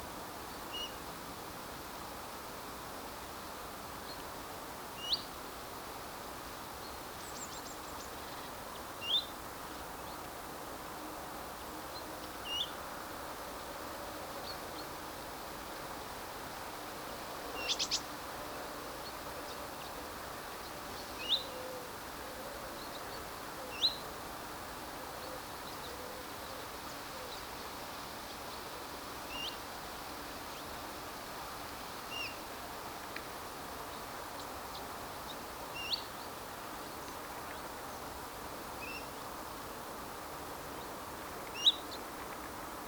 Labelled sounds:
Willow Warbler (Phylloscopus trochilus)
- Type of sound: aberrant, call
- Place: Davron, Yvelines, Île-de-France, France
- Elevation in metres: 110
- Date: 2021-09-03 07:00